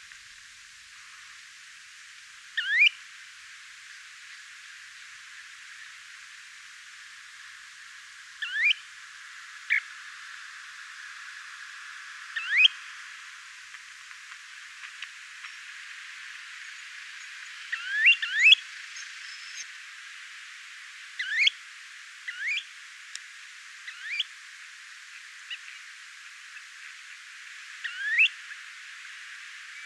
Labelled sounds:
Snowy Plover (Charadrius nivosus)
- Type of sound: call